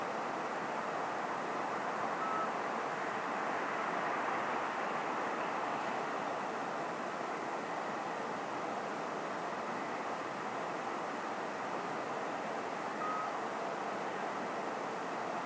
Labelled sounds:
Eurasian Scops Owl (Otus scops)
- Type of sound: song
- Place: Montpellier, Hérault, Occitanie, France
- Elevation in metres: 30
- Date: 2020-04-07 00:03